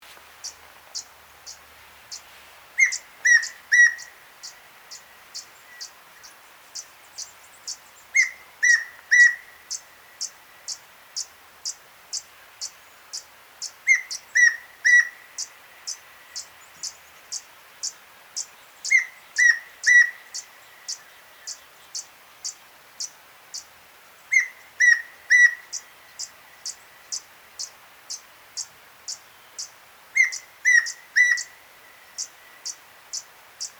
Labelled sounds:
Tawny Antpitta (Grallaria quitensis)
- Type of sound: song
- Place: Tambo Condor, Distrito Metropolitano de Quito, Pichincha, Ecuador
- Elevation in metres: 3500
- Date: 2017-11-23 07:00
- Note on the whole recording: About 40ft away in shrubby paramo vegetation, I think there is some kind of hummingbird chipping in the background but I can't remember